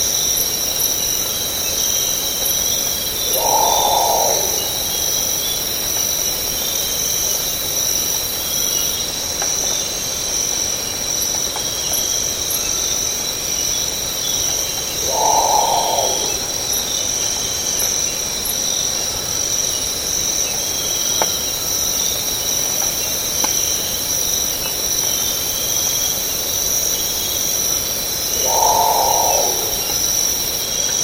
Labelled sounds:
Great Potoo (Nyctibius grandis)